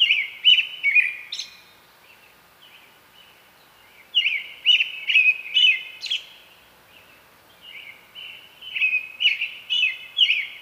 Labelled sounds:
American Robin (Turdus migratorius)
- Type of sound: dawn song